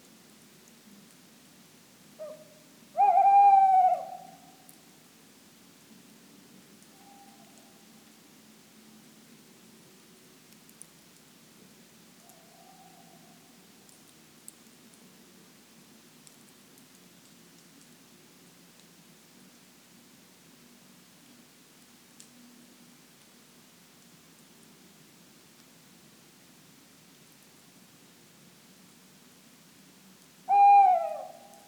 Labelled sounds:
Tawny Owl (Strix aluco)
- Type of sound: song